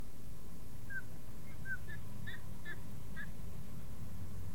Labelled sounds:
Common Scoter (Melanitta nigra)
- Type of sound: flight call, nocturnal flight call
- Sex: female, male
- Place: Great Britain (near Hunmanby), North Yorkshire, England, United Kingdom
- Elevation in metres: 60
- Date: 2020-04-06 23:43